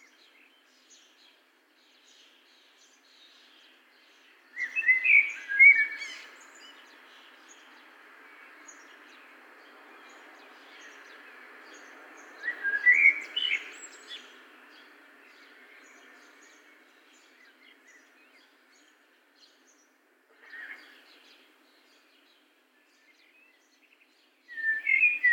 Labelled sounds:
Common Blackbird (Turdus merula)